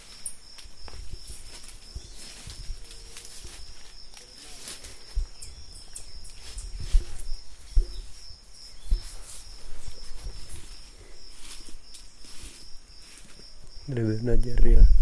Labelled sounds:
Purple Honeycreeper (Cyanerpes caeruleus)
- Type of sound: call